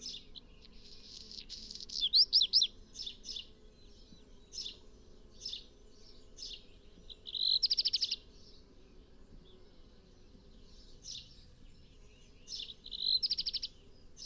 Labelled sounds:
Black Redstart (Phoenicurus ochruros)